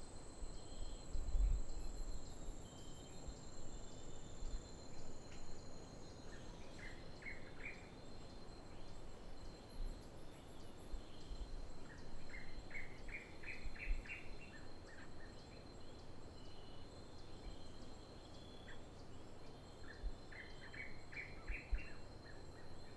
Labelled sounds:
Black Antbird (Cercomacroides serva)
- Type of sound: song